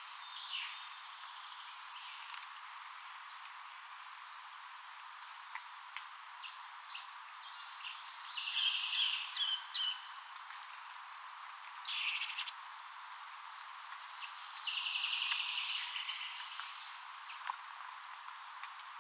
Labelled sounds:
European Robin (Erithacus rubecula)
- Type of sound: begging call